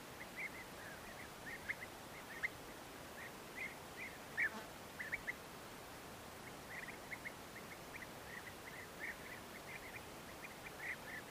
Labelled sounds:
European Bee-eater (Merops apiaster)